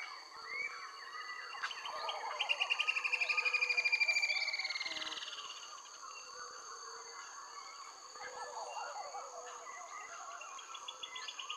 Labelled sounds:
Straight-billed Woodcreeper (Dendroplex picus)
- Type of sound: song